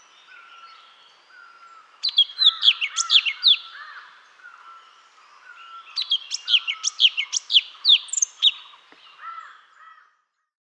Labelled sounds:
Golden-fronted Leafbird (Chloropsis aurifrons)
- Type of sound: song